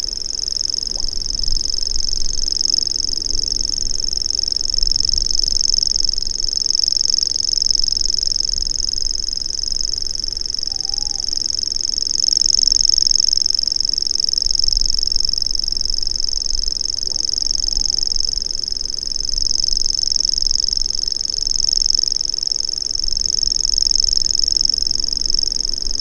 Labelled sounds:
Common Grasshopper Warbler (Locustella naevia)
- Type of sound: song